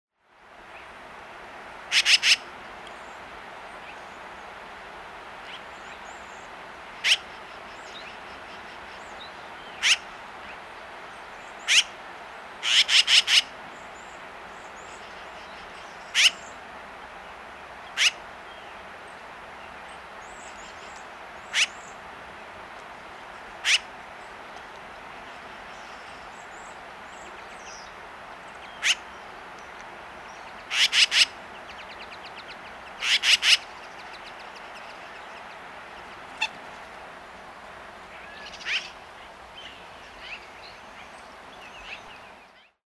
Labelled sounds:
Yellow-billed Magpie (Pica nuttalli)
- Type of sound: call, flight call
- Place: Lone Tree Rd (near Hollister), San Benito County, California, United States
- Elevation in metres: 170
- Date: 2017-01-25 08:31
- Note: perched in tree, it flew to next tree at end of recording and made an odd call